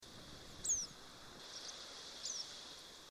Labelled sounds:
Red-throated Pipit (Anthus cervinus)
- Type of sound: call
- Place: Tyssingen, Bottensjön, Västergötland, Sweden
- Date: 2007-09-09